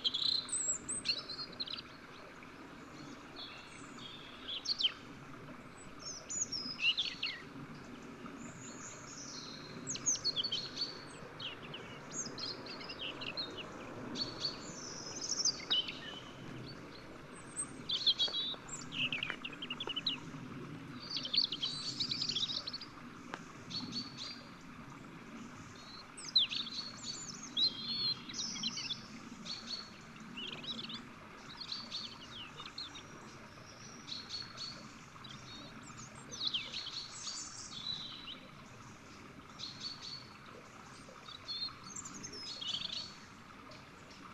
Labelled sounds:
European Robin (Erithacus rubecula)
- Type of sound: song